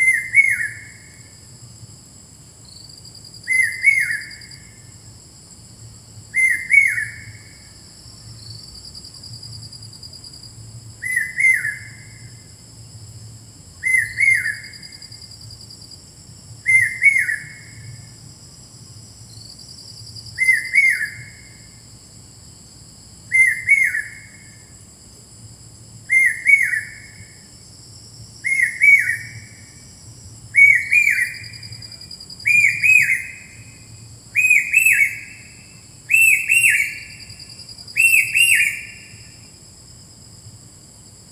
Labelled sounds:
Common Hawk-Cuckoo (Hierococcyx varius)
- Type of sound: call